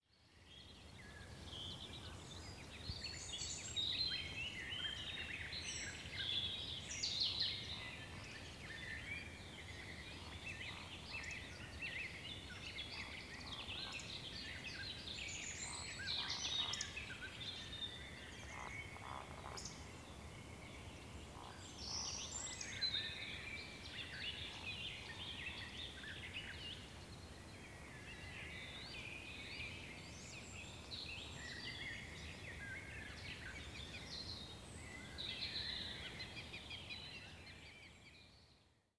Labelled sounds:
Eurasian Woodcock (Scolopax rusticola)
- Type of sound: song
- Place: Naturpark Stromberg-Heuchelberg, Baden-Württemberg, Germany
- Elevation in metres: 300
- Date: 2021-05-23 21:23
- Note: Roding area of Eurasian Woodcock Scolopax rusticola in mixed forest. Recording starts with distant approach of singing / calling Woodcock(s). Extract of XC652728. Equipment: Sony PCM-D100